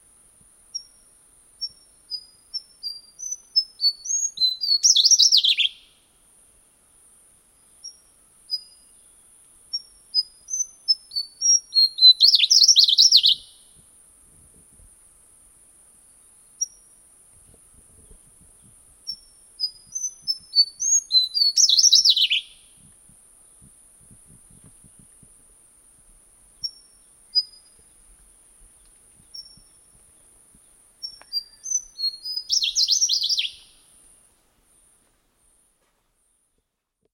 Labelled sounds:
Slaty-bellied Tesia (Tesia olivea)
- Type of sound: song